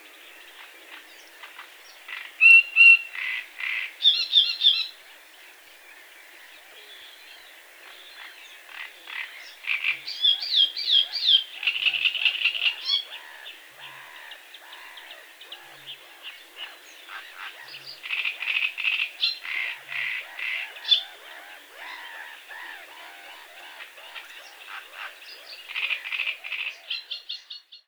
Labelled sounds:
Great Reed Warbler (Acrocephalus arundinaceus)
- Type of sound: song